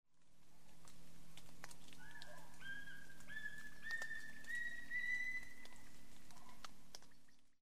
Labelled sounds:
Eurasian Pygmy Owl (Glaucidium passerinum)
- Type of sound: call
- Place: Akcja Siemianowka Bird Ringing Station (near Siemianowka), Podlaskie Voivodeship, Poland
- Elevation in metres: 150
- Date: 2020-09-16 05:00